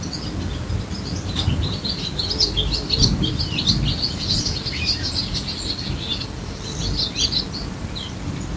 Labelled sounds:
Barn Swallow (Hirundo rustica)
- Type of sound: song
- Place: Osijek, Općina Osijek, Osječko-baranjska županija, Croatia
- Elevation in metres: 90
- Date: 2021-06-19 17:00